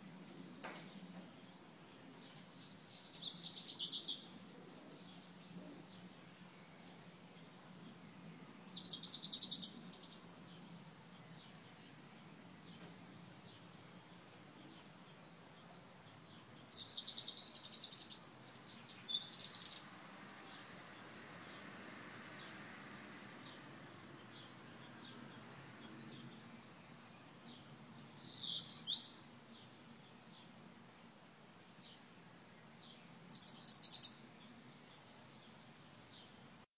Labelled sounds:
Common Redstart (Phoenicurus phoenicurus)